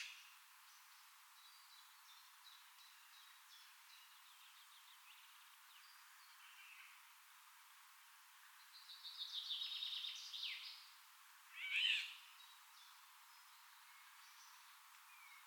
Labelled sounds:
Eurasian Golden Oriole (Oriolus oriolus)